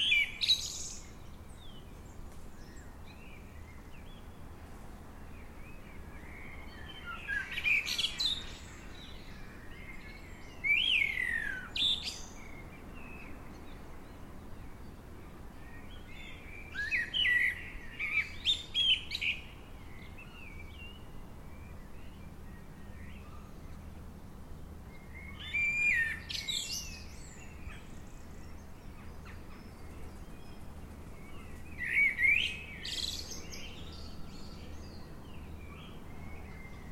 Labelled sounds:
Common Blackbird (Turdus merula)
- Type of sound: song